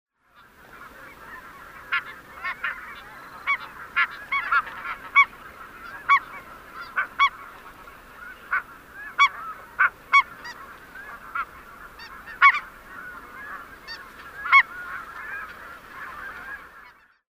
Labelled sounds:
Ross's Goose (Anser rossii)
- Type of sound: call
- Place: Vendel Road, Salton Sea NWR, Brawley, Imperial County, California, United States
- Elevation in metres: -70
- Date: 2018-01-29 14:16
- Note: dozens in field at close range, distant birds include Snow Geese